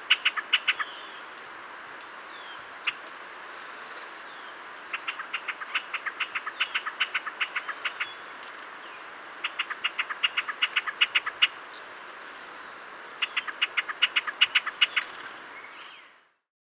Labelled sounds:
Stripe-faced Greenbul (Arizelocichla striifacies)